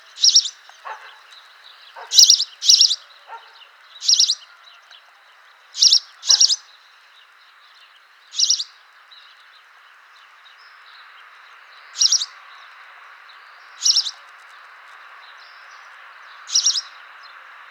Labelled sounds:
House Sparrow (Passer domesticus)
- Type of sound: song